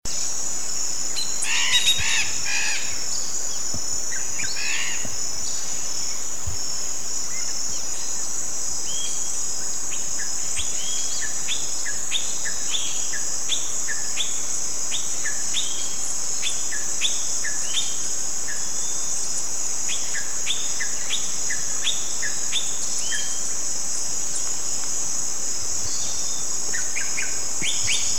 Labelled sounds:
Selva Cacique (Cacicus koepckeae)
- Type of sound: alarm call, call, alarm calls, calls
- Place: Megantoni Camp 1, Cusco dept., Peru
- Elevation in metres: 840
- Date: 2004-04-29 17:15
- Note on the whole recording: Alarm calls in response to a pair of Primolius couloni passing by, then reverting to 'typical calls'. Obverved checking dead leaf clusters, stems, while clinging to vertical vines and vine loops, performing hanging-down maneuvers